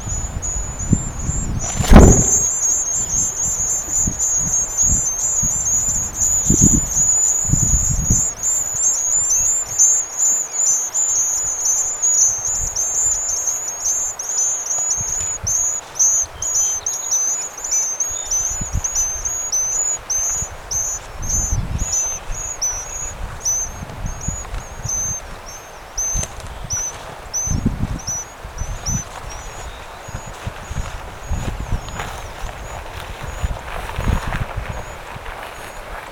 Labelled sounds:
Siberian Nuthatch (Sitta arctica)
- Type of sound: begging call